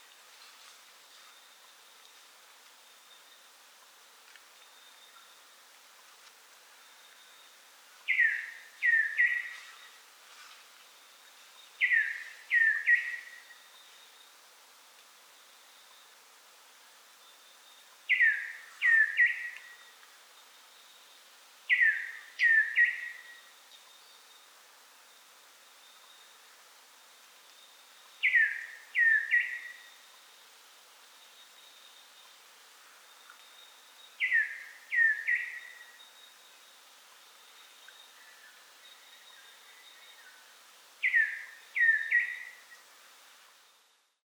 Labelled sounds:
African Emerald Cuckoo (Chrysococcyx cupreus)
- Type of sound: song